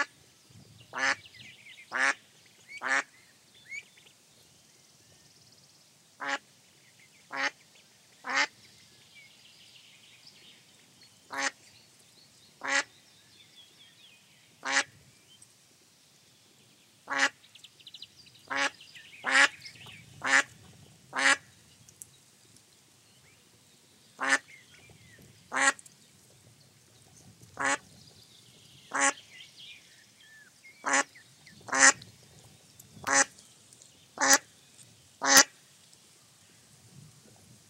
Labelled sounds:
Mallard (Anas platyrhynchos)